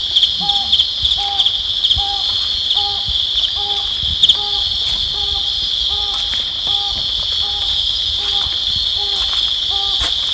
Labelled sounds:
Makira Owl (Athene roseoaxillaris)
- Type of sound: song